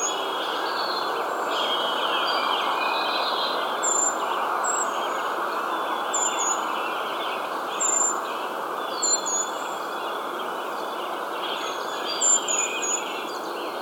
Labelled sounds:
Brown Creeper (Certhia americana)
- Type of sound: call